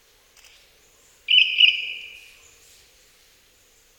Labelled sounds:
Grey Currawong (Strepera versicolor)
- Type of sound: call
- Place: Newnes Plateau, New South Wales, Australia
- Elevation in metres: 1100
- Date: 2013-08-31 16:30